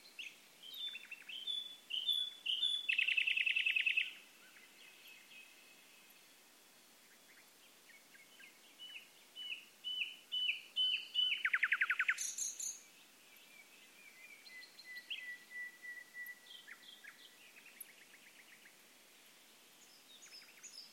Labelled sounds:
Common Nightingale (Luscinia megarhynchos)
- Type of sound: song